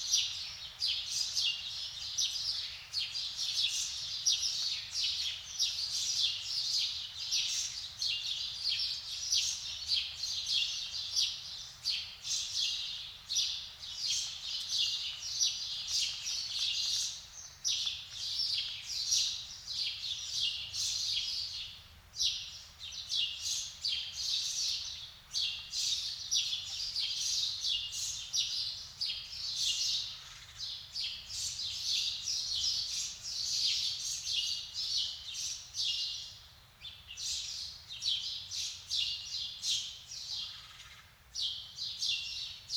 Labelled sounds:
House Sparrow (Passer domesticus)
- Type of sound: call